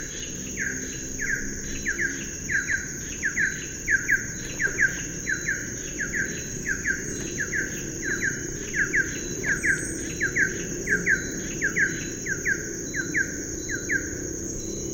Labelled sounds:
Pied Cuckooshrike (Coracina bicolor)
- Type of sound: call
- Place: Toraut, Sulawesi, Indonesia
- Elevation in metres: 240
- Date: 2017-08-01 08:00